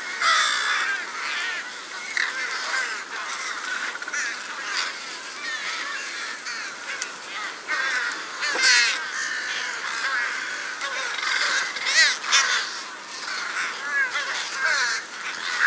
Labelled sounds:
American Crow (Corvus brachyrhynchos)
- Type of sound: call